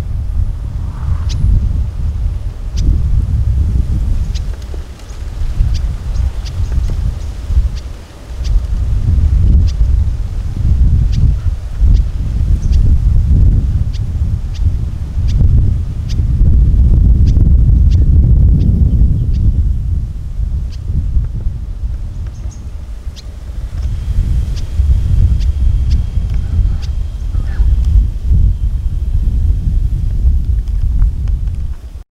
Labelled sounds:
Pacific Swallow (Hirundo tahitica)
- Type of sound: call